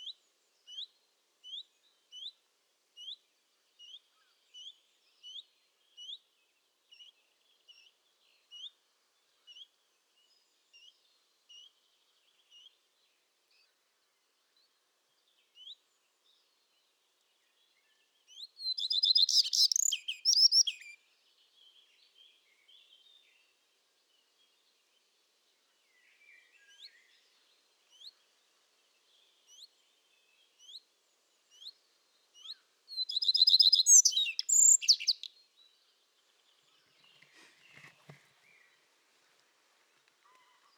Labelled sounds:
Common Redstart (Phoenicurus phoenicurus)